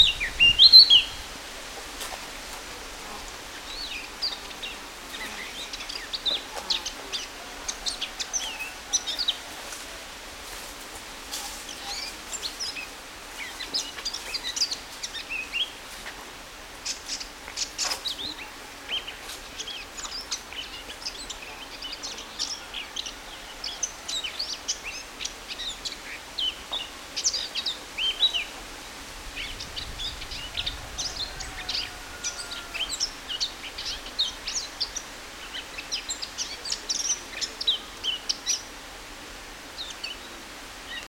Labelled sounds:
Eurasian Blackcap (Sylvia atricapilla)
- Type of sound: song
- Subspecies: gularis
- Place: Jardim Botanico, Ilhas de Sotavento, Cape Verde
- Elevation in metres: 360
- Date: 2016-04-28 15:00